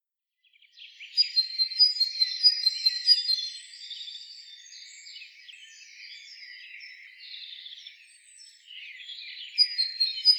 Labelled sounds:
Great Tit (Parus major)
- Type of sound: song
- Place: Essen-Werden, Ruhrgebiet, Nordrhein-Westfalen, Germany
- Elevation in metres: 50
- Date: 2015-05-03 04:53